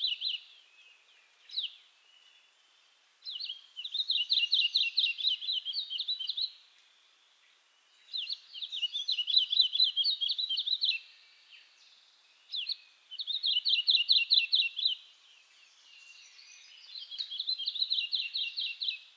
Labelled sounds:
Painted Whitestart (Myioborus pictus)
- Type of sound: dawn song